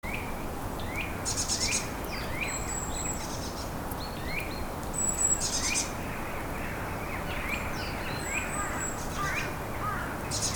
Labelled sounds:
Eurasian Blue Tit (Cyanistes caeruleus)
- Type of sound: call
- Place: Cheboksary, gorod Cheboksary, Chuvashskaya Respublika, Russian Federation
- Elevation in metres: 70
- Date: 2014-02-19 12:30